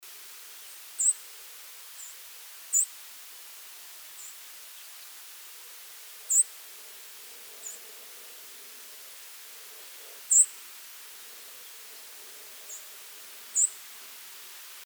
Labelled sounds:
Red Fox Sparrow (Passerella iliaca)
- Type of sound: flight call
- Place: Elsen's Hill, DuPage County, Illinois, United States
- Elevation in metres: 240
- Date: 2016-10-20 08:18